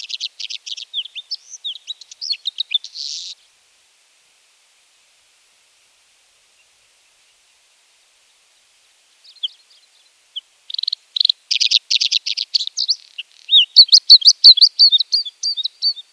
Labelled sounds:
Bluethroat (Luscinia svecica)
- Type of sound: song